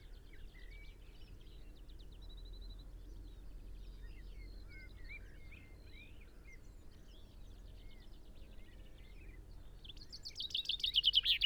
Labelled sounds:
Common Chaffinch (Fringilla coelebs)
- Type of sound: song